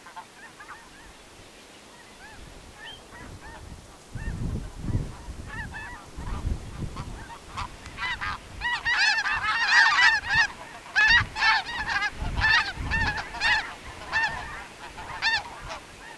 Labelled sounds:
Snow Goose (Anser caerulescens)
- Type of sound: call